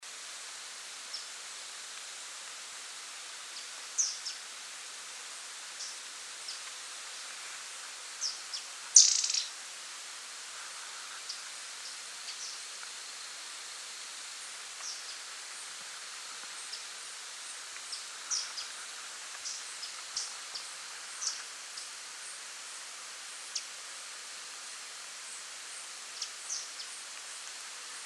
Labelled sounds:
Cinnamon Flycatcher (Pyrrhomyias cinnamomeus)